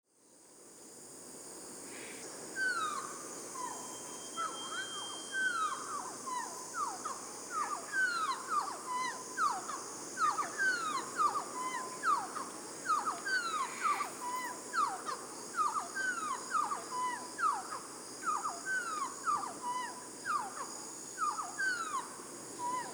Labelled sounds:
New Guinea Friarbird (Philemon novaeguineae)
- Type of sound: song
- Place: Waigeo, Raja Ampat Islands, West Papua, Indonesia
- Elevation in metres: 750
- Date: 2014-12-27 18:09